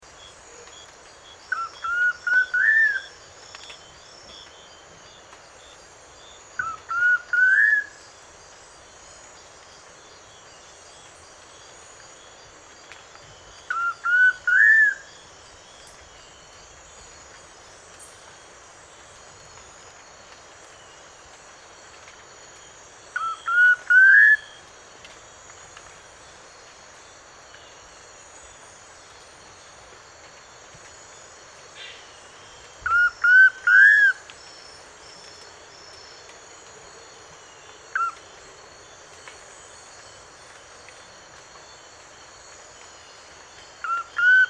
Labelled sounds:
Choco Poorwill (Nyctiphrynus rosenbergi)
- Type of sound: song
- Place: Playa de Oro, Esmeraldas, Ecuador
- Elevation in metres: 200
- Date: 2010-07-14 05:50